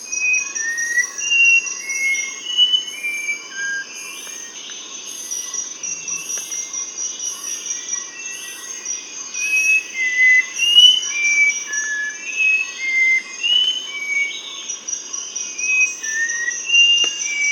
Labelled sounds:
Sooty-capped Babbler (Malacopteron affine)
- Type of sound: song